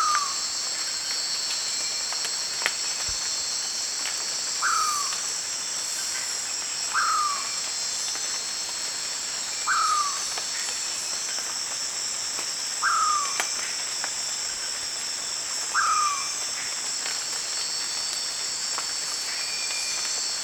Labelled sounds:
Ocellated Poorwill (Nyctiphrynus ocellatus)
- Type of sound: song